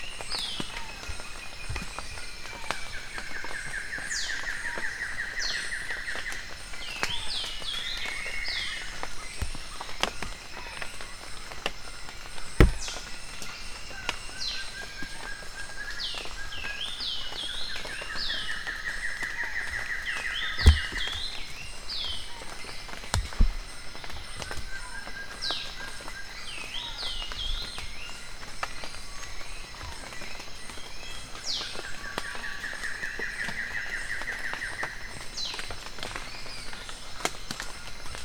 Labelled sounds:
White-winged Shrike-Tanager (Lanio versicolor)
- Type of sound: song